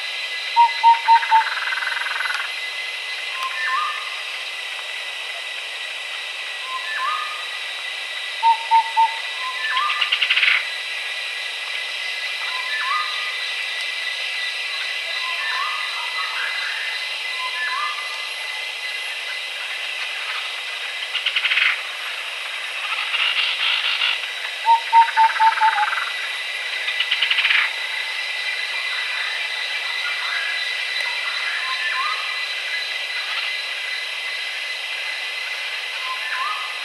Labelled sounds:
Chestnut-winged Babbler (Cyanoderma erythropterum)